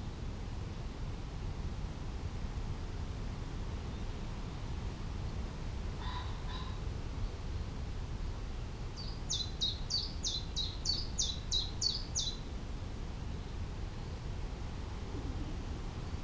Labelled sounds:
Common Chiffchaff (Phylloscopus collybita)
- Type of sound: song